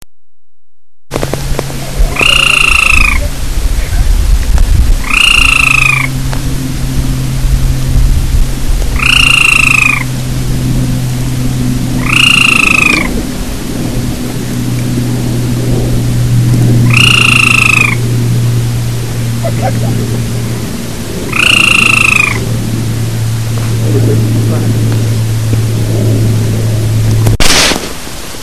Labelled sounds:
Pale-bellied Tapaculo (Scytalopus griseicollis)
- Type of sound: call, scolds; 'brzk' call at end
- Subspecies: gilesi
- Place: Filo Pamplona, Serrania de los Yariguies, Galan, Santander, 06º38’N, Colombia
- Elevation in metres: 3200
- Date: 2005-07-13 07:00